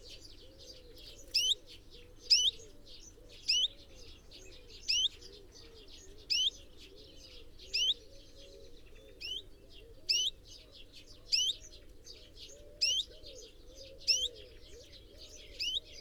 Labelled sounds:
Common Chiffchaff (Phylloscopus collybita)
- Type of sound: call